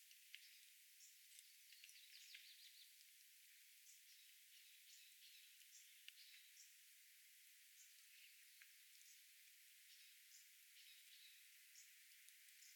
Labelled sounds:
Yellow-throated Warbler (Setophaga dominica)
- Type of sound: song